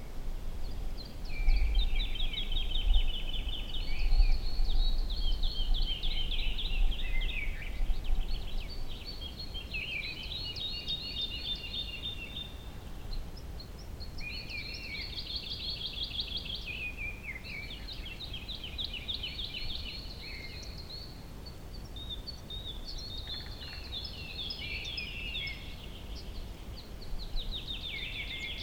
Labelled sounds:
Woodlark (Lullula arborea)
- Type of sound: song